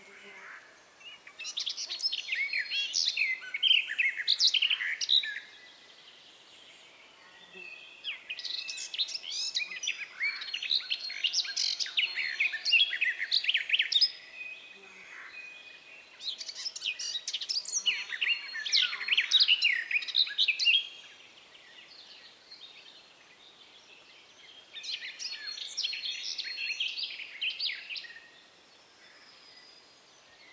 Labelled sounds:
Garden Warbler (Sylvia borin)
- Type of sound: song
- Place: Noteć Forest, Greater Poland Voivodeship, Poland
- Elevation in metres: 70
- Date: 2022-06-09 09:00
- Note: mixed forest near the stream